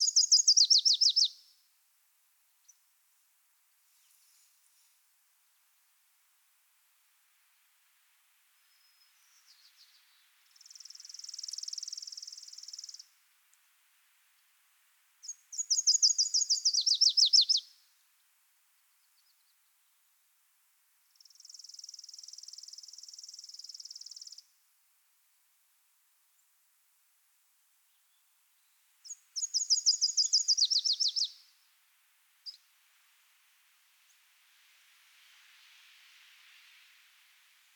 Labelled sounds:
Nashville Warbler (Leiothlypis ruficapilla)
- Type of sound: song
- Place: Carlson Canyon, Kittitas County, Washington, United States
- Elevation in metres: 750
- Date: 2016-04-29 09:30